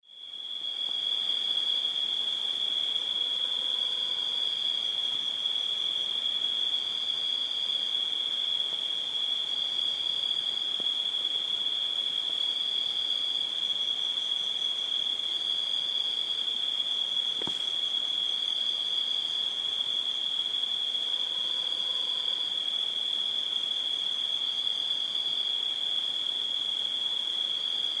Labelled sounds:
West Peruvian Screech Owl (Megascops roboratus)
- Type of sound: song
- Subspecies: pacificus
- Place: Reserva Natural La Ceiba (Zapotillo - Loja) El Oro de Pilares, Ecuador
- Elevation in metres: 380
- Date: 2015-04-29 04:30